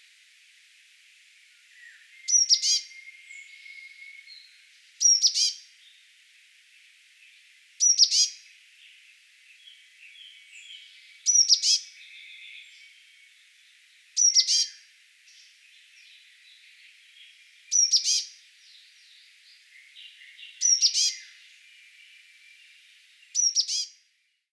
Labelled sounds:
Azure Tit (Cyanistes cyanus)
- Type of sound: call